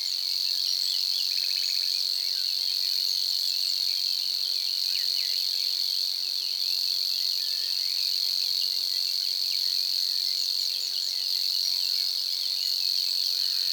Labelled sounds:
Savi's Warbler (Locustella luscinioides)